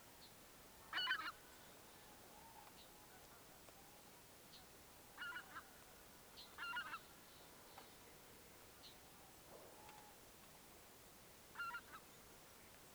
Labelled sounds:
Greater White-fronted Goose (Anser albifrons)
- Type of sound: flight call
- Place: Gmina Krzywiń (near Krzywiń), Kościan County, Greater Poland Voivodeship, Poland
- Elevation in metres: 70
- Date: 2023-02-12 10:50
- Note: Flooded meadows adjacent to farmland and small coniferous forest. 1 bird in flight. No edit